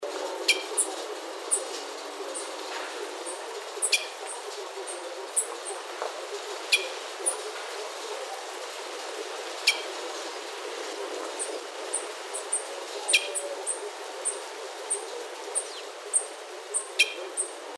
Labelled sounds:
Yellow-shouldered Blackbird (Agelaius xanthomus)
- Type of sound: call
- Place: La Parguera, Puerto Rico
- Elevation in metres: 2
- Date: 2009-04-02 11:30
- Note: Calls from a single bird at feeder in town